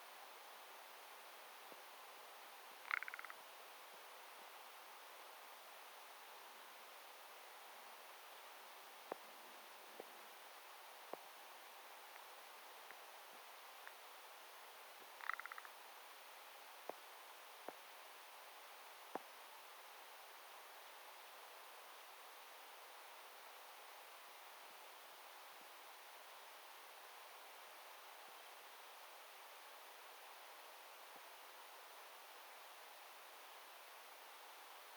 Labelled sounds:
Rock Ptarmigan (Lagopus muta)